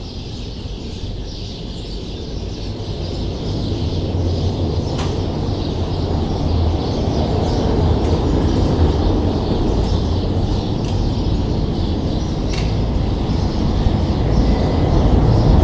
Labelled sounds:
House Sparrow (Passer domesticus)
- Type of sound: song